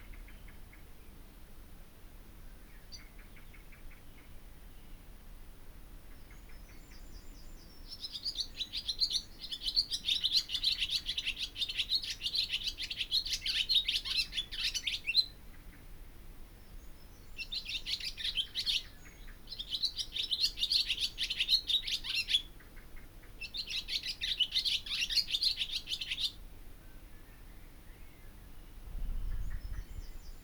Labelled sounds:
Barn Swallow (Hirundo rustica)
- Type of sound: song